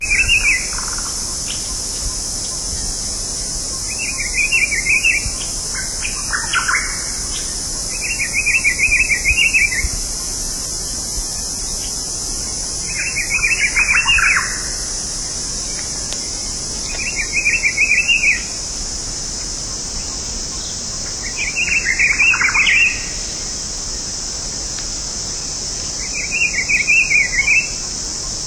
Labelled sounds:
East Coast Akalat (Sheppardia gunningi)
- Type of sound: song
- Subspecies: gunningi
- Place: Muanza, Sofala, Mozambique
- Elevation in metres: 130
- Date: 2011-01-06 15:15